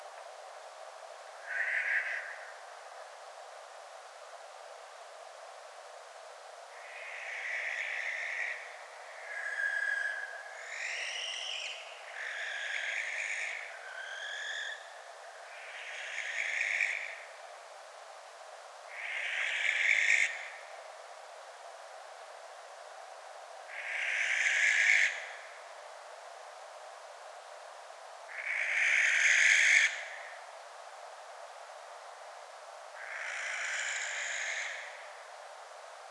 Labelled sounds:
Western Barn Owl (Tyto alba)
- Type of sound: aberrant, call, flight call
- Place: Feuguerolles-Bully (Feuguerolles bourg), Calvados, Normandie, France
- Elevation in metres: 60
- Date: 2024-03-14 02:01